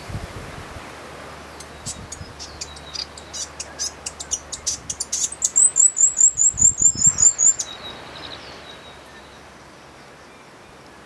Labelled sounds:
New Zealand Fantail (Rhipidura fuliginosa)
- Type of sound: song